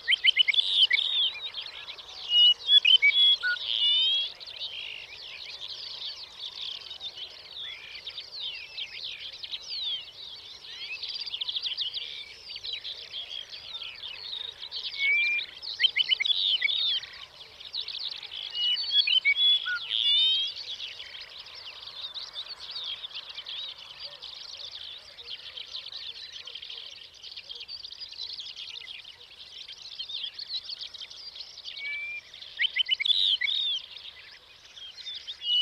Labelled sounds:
Dupont's Lark (Chersophilus duponti)
- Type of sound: song